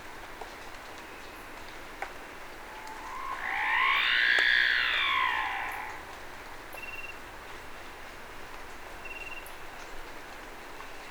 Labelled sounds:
Wattled Guan (Aburria aburri)
- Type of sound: song
- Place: Napo: 'Cabañas San Isidro', 1-2 km SW Cosanga, Ecuador
- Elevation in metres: 2100
- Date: 2024-03-09 05:28